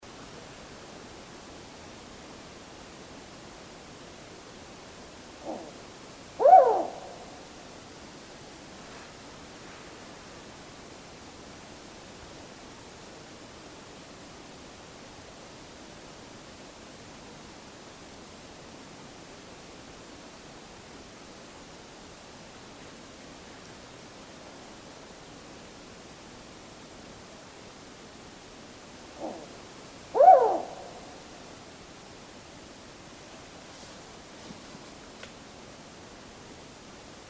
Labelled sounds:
Black-banded Owl (Strix huhula)
- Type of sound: call
- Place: Parque Provincial Cruce Caballero, Argentina
- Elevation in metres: 650
- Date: 2014-04-13 23:00